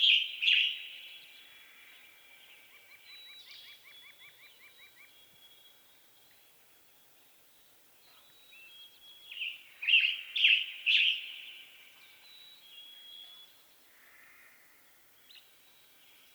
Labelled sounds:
Western Tanager (Piranga ludoviciana)
- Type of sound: song